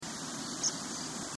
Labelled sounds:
Water Pipit (Anthus spinoletta)
- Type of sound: call
- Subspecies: coutellii
- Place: Bik'at Beit She'an (near Kfar Ruppin), North District, Israel
- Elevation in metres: -250
- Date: 2013-11-13 15:30